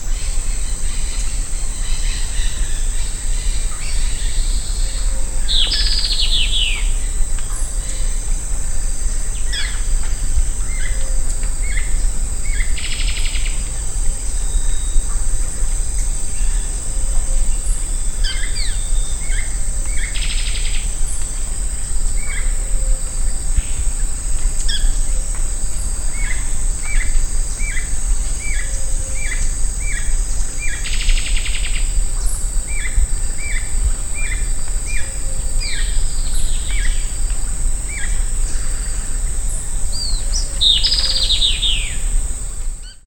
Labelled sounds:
Yellow-crowned Elaenia (Myiopagis flavivertex)
- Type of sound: Song